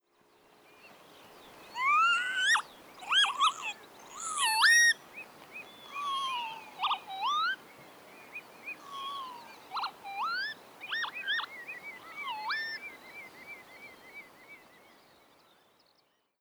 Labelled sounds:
Northern Lapwing (Vanellus vanellus)
- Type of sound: alarm call, mating
- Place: Haeska, Haapsalu City, Lääne maakond, Estonia
- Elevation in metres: 0
- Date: 2021-05-18 07:00